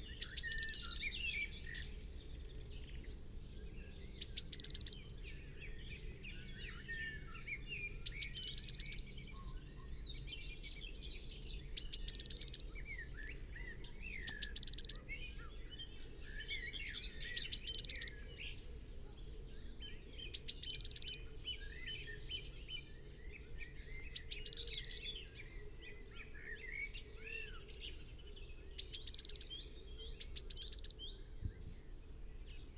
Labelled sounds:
Great Tit (Parus major)
- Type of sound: call